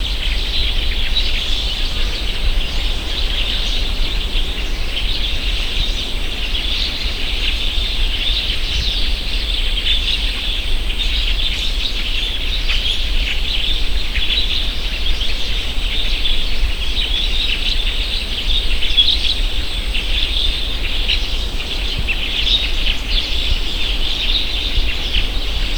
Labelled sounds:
Malagasy Bulbul (Hypsipetes madagascariensis)
- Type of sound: call
- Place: Northeast Montagne des Français, Madagascar
- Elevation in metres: 140
- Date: 2021-06-21 01:10
- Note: Largest flock of this species I have ever encountered. From the sounds of it, easily could have included 100 or more individuals. For most of the year, this species is found in small flocks, usually 4-6 birds maximum